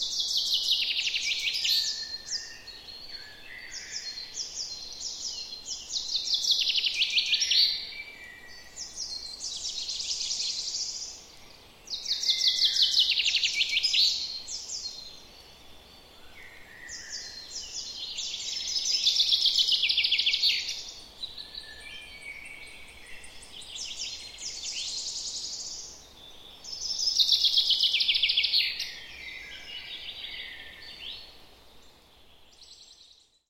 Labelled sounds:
Common Chaffinch (Fringilla coelebs)
- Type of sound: song